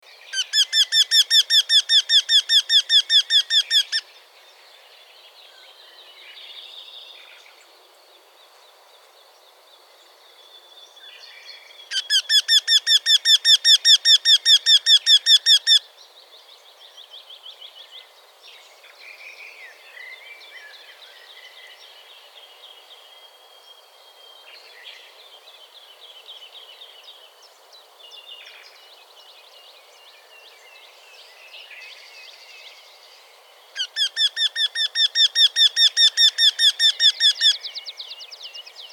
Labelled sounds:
Eurasian Wryneck (Jynx torquilla)
- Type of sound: song
- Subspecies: torquilla
- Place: Forêt Domaniale des Trois Pignons (near Arbonne-la-Forêt), Seine-et-Marne, Île-de-France, France
- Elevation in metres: 70
- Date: 2013-06-10 11:00
- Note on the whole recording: 20 meters from me